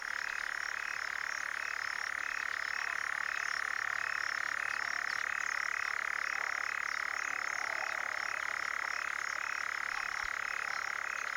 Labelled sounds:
Long-tailed Nightjar (Caprimulgus climacurus)
- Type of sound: song
- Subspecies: climacurus
- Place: Djoudj NP, Saint-Louis, Senegal
- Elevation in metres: 0
- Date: 2016-11-16 18:45
- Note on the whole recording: One of several birds singing at dusk, and another bird calling (0:51)